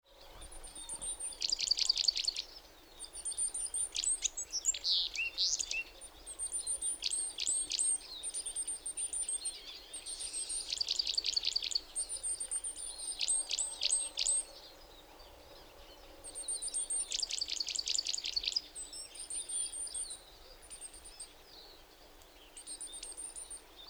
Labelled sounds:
Willow Tit (Poecile montanus)
- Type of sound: call, subsong?
- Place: Gmina Lipowiec Kościelny, mławski, mazowieckie, Poland
- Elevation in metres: 150
- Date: 2017-02-13 10:00